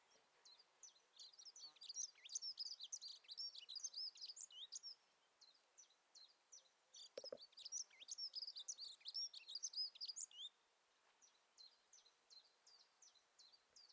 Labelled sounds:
Dunnock (Prunella modularis)
- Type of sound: song
- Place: Wissant, Pas-de-Calais, Hauts-de-France, France
- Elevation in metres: 10
- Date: 2019-07-08 08:00